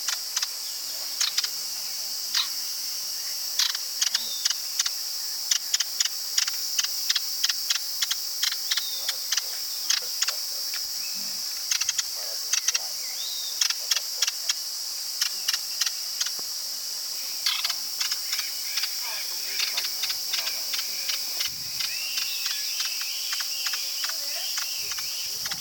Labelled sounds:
Moustached Wren (Pheugopedius genibarbis)
- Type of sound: call
- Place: Rio Formoso, Rio Formoso, Pernambuco, Brazil
- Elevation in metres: 10
- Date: 2022-03-14 08:30